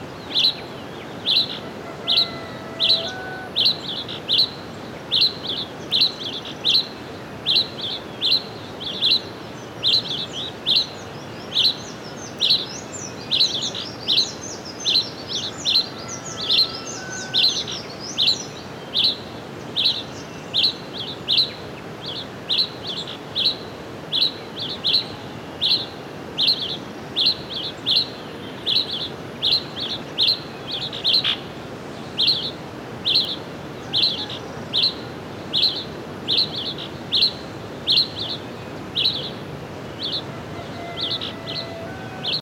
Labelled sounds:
Sierran Elaenia (Elaenia pallatangae)
- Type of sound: dawn song